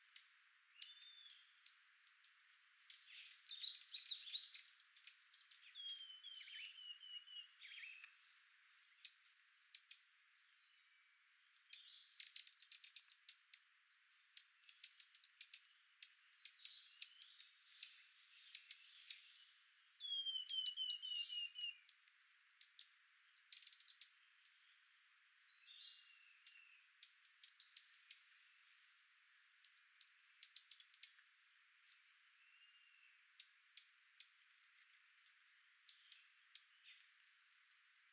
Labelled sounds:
Ashy-throated Bush Tanager (Chlorospingus canigularis)